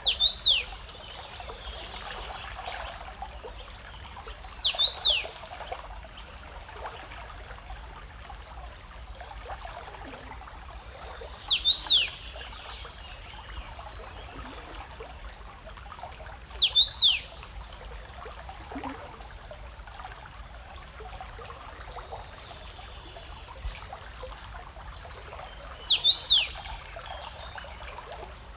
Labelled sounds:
Common Rosefinch (Carpodacus erythrinus)
- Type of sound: song